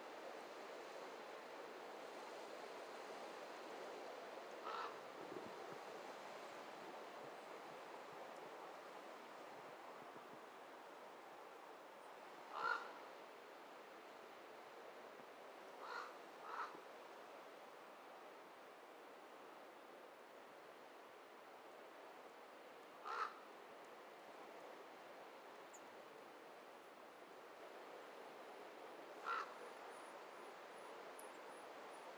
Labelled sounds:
Northern Raven (Corvus corax)
- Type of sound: call